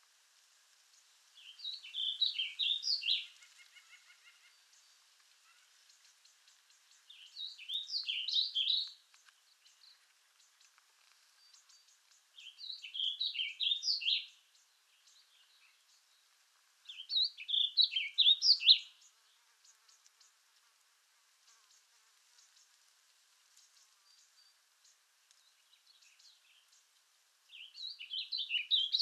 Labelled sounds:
Warbling Vireo (Vireo gilvus)
- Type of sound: song